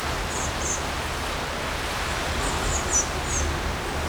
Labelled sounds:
Common Blackbird (Turdus merula)
- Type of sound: flight call
- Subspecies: merula
- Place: North Sea, offshore, Germany
- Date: 2017-03-08